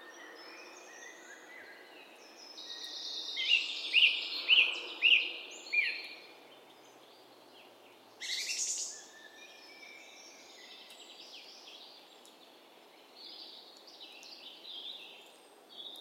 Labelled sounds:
Song Thrush (Turdus philomelos)
- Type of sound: song